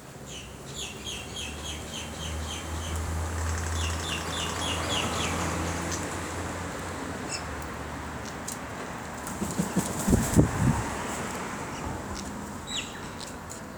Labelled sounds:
Australian White Ibis (Threskiornis molucca)
- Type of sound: call